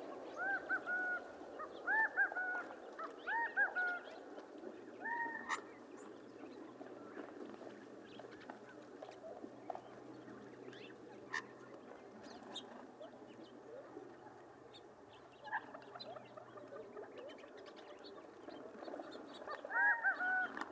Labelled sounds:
Gambel's Quail (Callipepla gambelii)